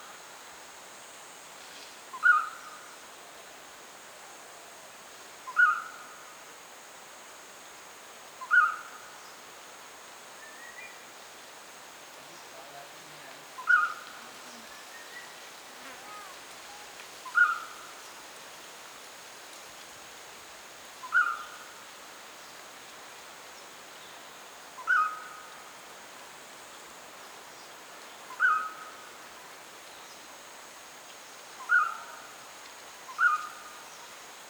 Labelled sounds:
Yellow-fronted Barbet (Psilopogon flavifrons)
- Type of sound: call